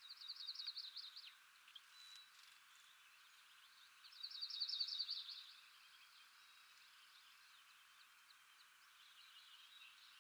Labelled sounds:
Cassin's Finch (Haemorhous cassinii)